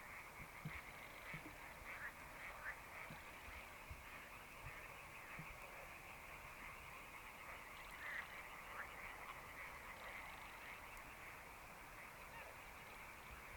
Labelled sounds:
Baillon's Crake (Zapornia pusilla)
- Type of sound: song